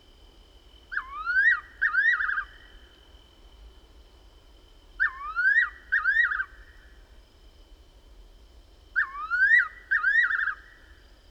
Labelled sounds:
Fiery-necked Nightjar (Caprimulgus pectoralis)
- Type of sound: song